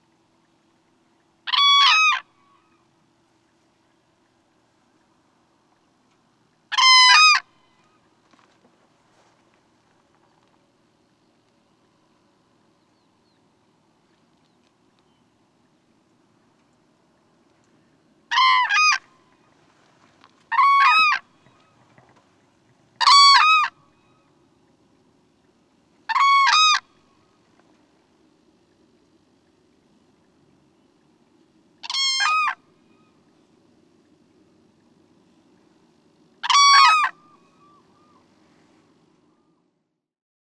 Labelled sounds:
Black-necked Crane (Grus nigricollis)
- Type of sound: call